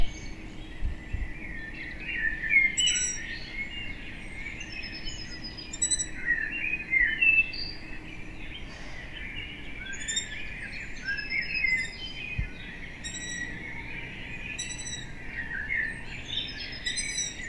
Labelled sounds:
Long-eared Owl (Asio otus)
- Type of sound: begging call, call
- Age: juvenile
- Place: Berlin, Berlin, Germany
- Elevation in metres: 40
- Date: 2017-05-17 04:00
- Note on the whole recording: begging calls by an already mobile young bird and short calls by an adult bird at 0:08 and 0:41, 1:25